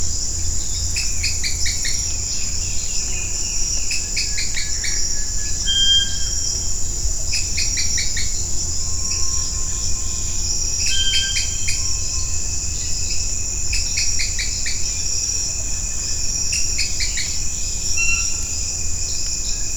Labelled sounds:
Long-crested Pygmy Tyrant (Lophotriccus eulophotes)
- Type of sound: song
- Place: CICRA, PE, Peru
- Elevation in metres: 350
- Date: 2007-10-18 08:43
- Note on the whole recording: track T1453. Habitat: Bamboo. Weather: Cool, cloudy. Perch height: 8m. Distance to observer: 10m. Id-ed by: Voice. Sex of main vocalizer: ?. Number vocalizing: 1